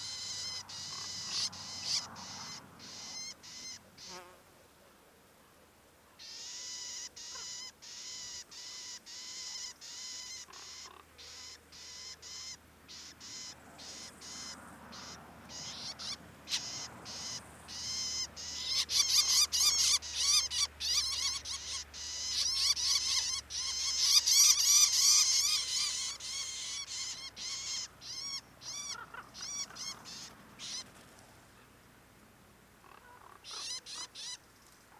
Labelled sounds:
Red-backed Shrike (Lanius collurio)